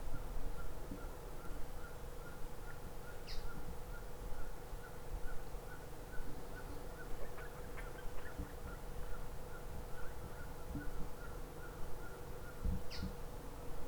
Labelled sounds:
Masked Trogon (Trogon personatus)
- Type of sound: call, song
- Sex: male
- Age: adult
- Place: Reserva Guaquira, Vereda Pueblo Nuevo, Ubaque, Cundinamarca, Colombia
- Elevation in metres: 2800
- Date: 2020-01-06 07:30
- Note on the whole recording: Same male as on one previous recording. Same habitat conditions